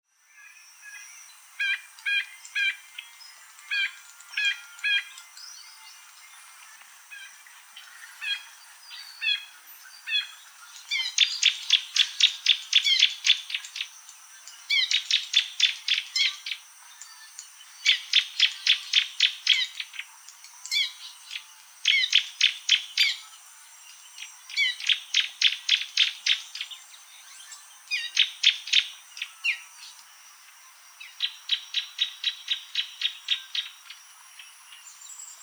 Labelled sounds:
Grey-backed Camaroptera (Camaroptera brevicaudata)
- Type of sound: begging call, call, song
- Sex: female, male
- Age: juvenile
- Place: Bunyangabu, Kabarole, Western Region, Uganda
- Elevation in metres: 1300
- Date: 2015-03-04 10:19
- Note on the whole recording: Couple foraging and feeding two immatures (see XC254841). Habitat: secondary evergreen forest, field